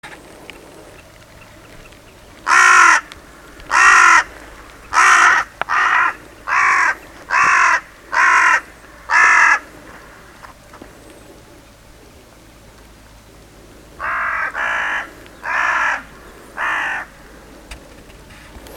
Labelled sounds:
Carrion Crow (Corvus corone)
- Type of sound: call
- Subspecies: orientalis
- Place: Khonuu, Momskiy Natsional'nyy Ulus, Respublika Sakha (Yakutiya), Russian Federation
- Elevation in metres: 200
- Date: 2021-06-07 16:00